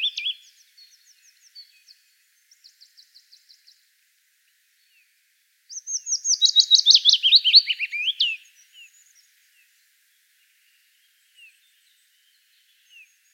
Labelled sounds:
Willow Warbler (Phylloscopus trochilus)
- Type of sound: song